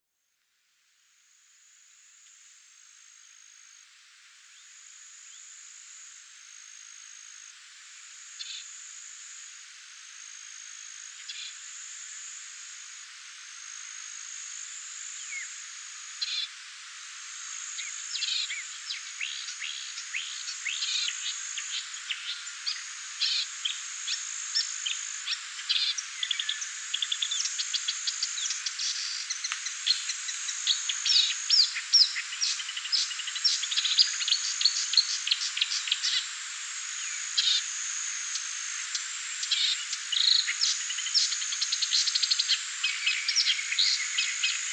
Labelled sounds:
Marsh Warbler (Acrocephalus palustris)
- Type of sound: call, song
- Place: Vigonza, Provincia di Padova, Veneto, Italy
- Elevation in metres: 10
- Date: 2017-07-09 07:00